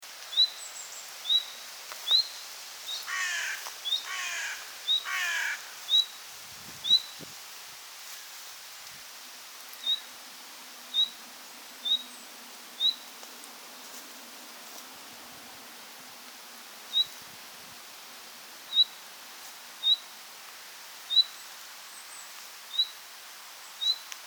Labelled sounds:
Common Redstart (Phoenicurus phoenicurus)
- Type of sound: call
- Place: Kreisfreie Stadt Berlin (near Berlin), Berlin, Germany
- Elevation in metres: 40
- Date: 2022-07-10 06:00
- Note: Is it Phoenicurus phoenicurus ?